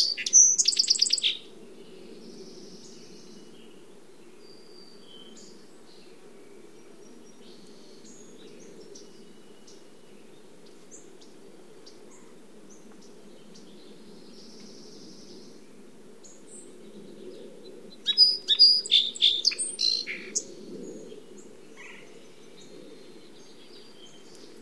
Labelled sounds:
Song Sparrow (Melospiza melodia)
- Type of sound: song